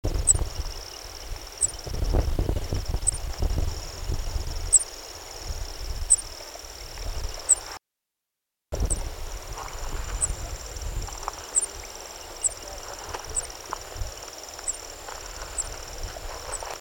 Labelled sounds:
Black-masked Finch (Coryphaspiza melanotis)
- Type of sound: call
- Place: Serra da Canastra, Minas Gerais, Brazil
- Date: 1996-12-19